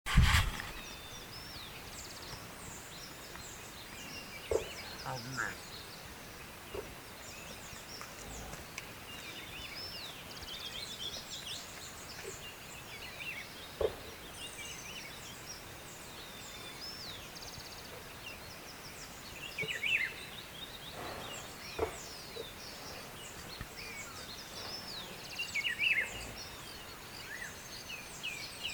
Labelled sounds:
Rufous-browed Peppershrike (Cyclarhis gujanensis)
- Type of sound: song
- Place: San Luis de Gaceno_Cuchilla de San Agustin, Colombia
- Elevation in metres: 1600
- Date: 2010-11-11 09:00